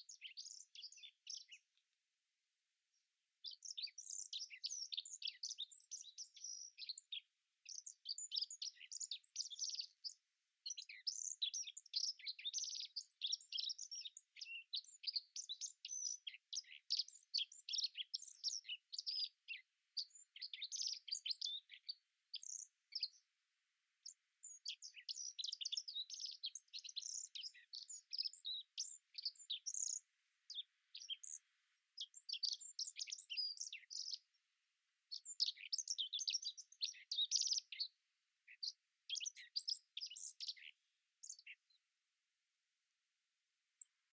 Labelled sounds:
Black-faced Bunting (Emberiza spodocephala)
- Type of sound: song